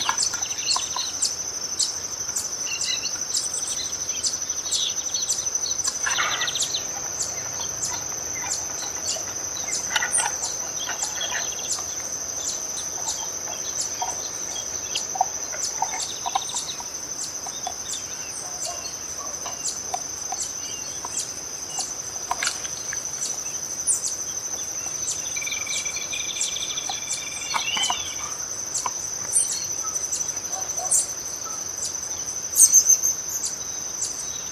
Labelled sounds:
Black-throated Mango (Anthracothorax nigricollis)
- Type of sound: song
- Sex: male
- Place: Setor Samambaia, mata seca, perto da UFG-Agronomia, Goiânia-Goiás, Brazil
- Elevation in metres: 750
- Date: 2019-03-14 7:30